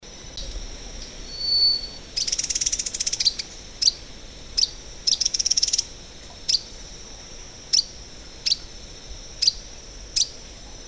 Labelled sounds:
Rufous-headed Tailorbird (Phyllergates heterolaemus)
- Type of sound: call, song
- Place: Mount Kitanglad, Mindanao, Philippines
- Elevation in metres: 2500
- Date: 2001-02-13 10:12